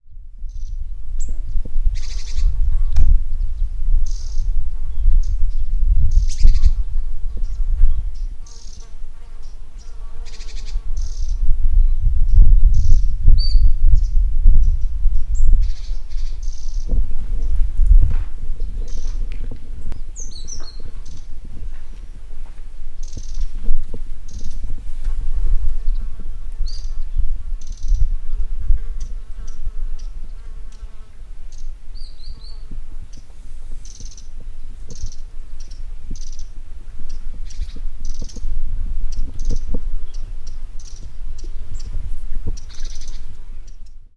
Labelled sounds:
Red-breasted Flycatcher (Ficedula parva)
- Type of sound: call
- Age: adult
- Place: Shirvan National Park - watchtower, Azerbaijan
- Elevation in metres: -30
- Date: 2022-10-21 13:00
- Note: Calls from migrant feeding in small tree near viewpoint; also Great Tit and, less obviously, Common Chiffchaff